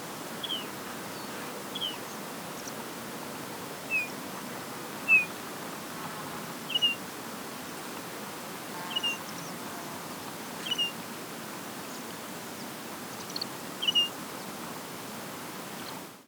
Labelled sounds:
Lapland Longspur (Calcarius lapponicus)